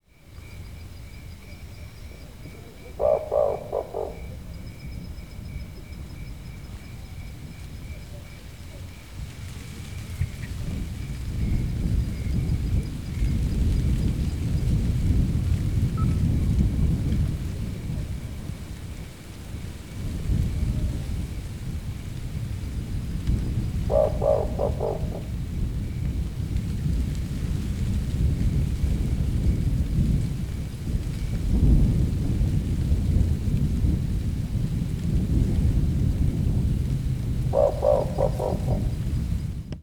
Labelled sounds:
Rusty-barred Owl (Strix hylophila)
- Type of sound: song
- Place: Campinas, São Paulo, Brazil
- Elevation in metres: 1000
- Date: 2017-07-17 18:36